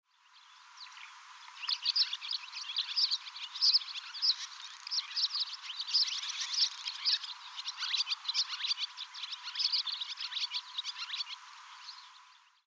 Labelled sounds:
Tree Swallow (Tachycineta bicolor)
- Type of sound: call, flight call
- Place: Valemout Lumber Yards, British Columbia, Canada
- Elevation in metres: 800
- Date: 2014-06-06 18:00